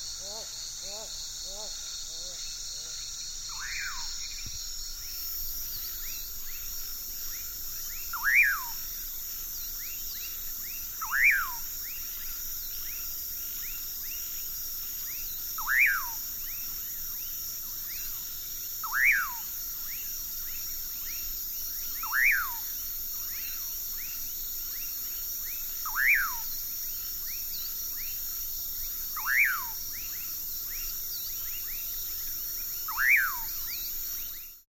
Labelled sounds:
Pauraque (Nyctidromus albicollis)
- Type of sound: song